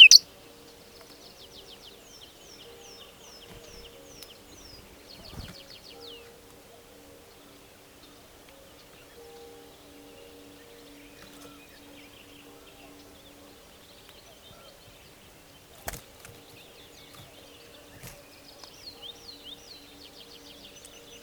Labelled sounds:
Common Whitethroat (Curruca communis)
- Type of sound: song